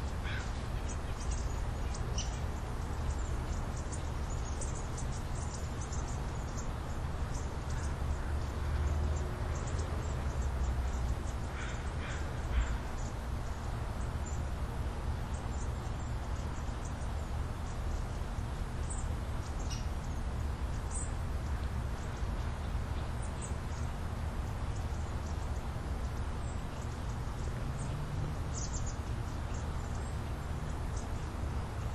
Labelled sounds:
American Bushtit (Psaltriparus minimus)
- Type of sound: call